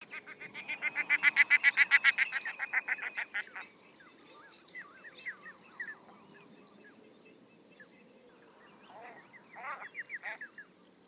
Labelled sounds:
Common Shelduck (Tadorna tadorna)
- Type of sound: call
- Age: adult
- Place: Daviaud Boissellerie, France
- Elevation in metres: 0
- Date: 2023-04-20 20:38